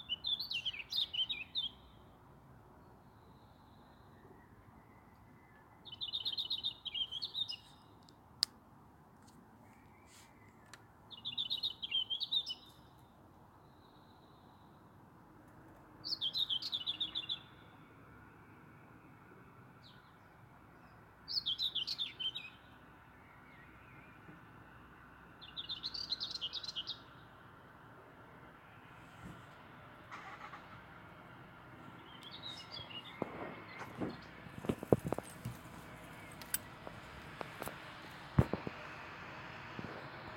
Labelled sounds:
Common Whitethroat (Curruca communis)
- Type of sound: song